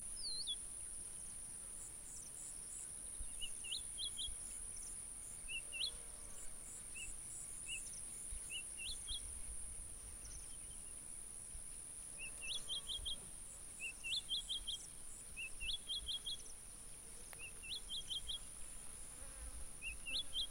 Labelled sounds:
Yellow-throated Longclaw (Macronyx croceus)
- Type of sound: song
- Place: Yamoussoukro, Lacs, Ivory Coast
- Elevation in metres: 260
- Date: 2015-01-29 18:00